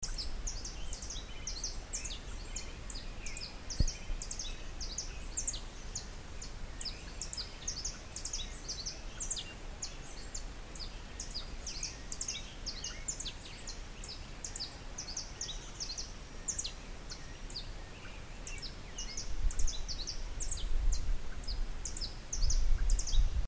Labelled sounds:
Saffron Finch (Sicalis flaveola)
- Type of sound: song
- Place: Espraiado, Canelinha, Santa Catarina, Brazil
- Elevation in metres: 140
- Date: 2009-12-09